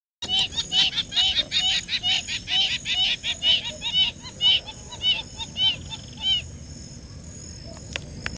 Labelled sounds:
Wattled Jacana (Jacana jacana)
- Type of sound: song
- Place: Pão de Açúcar, Alagoas, Brazil
- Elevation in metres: 90
- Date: 2012-10-11 13:00